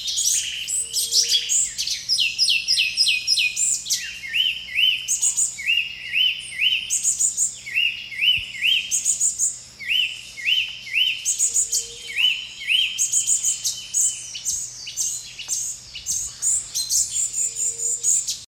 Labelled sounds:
Ochre-breasted Tanager (Chlorothraupis stolzmanni)
- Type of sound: dawn song